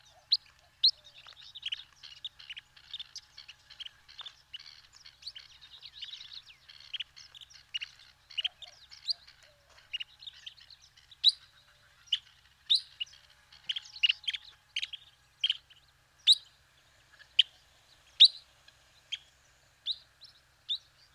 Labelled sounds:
Wilson's Plover (Charadrius wilsonia)
- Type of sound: alarm call, flight call
- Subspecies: beldingi
- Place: Salina, Sinaloa, Mexico
- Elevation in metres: 0
- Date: 2020-06-27 09:30